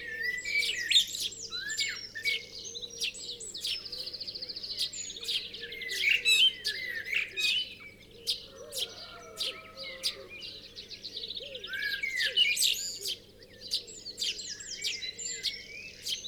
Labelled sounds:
Common Blackbird (Turdus merula)
- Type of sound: song